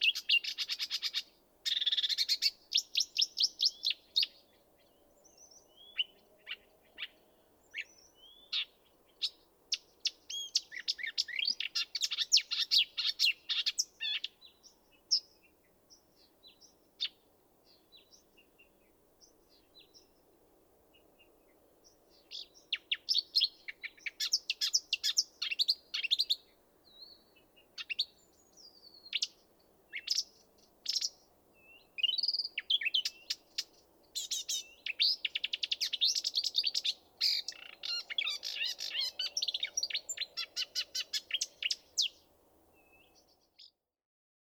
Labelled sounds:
Marsh Warbler (Acrocephalus palustris)
- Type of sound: song